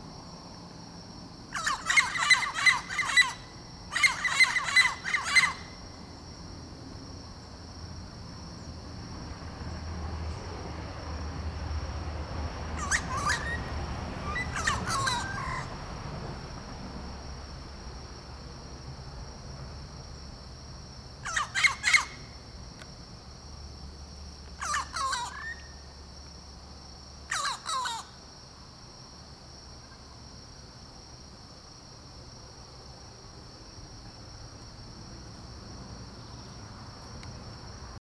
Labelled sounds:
Red-browed Amazon (Amazona rhodocorytha)
- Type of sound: song